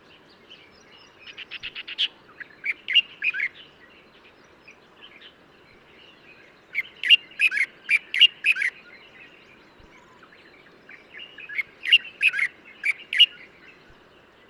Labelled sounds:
Light-vented Bulbul (Pycnonotus sinensis)